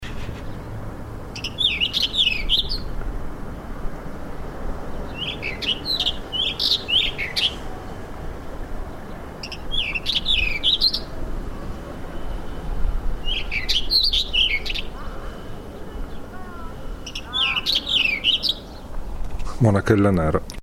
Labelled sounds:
Black Wheatear (Oenanthe leucura)
- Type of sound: song
- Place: Ait Ben Haddou, Morocco
- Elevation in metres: 1000
- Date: 2011-02-25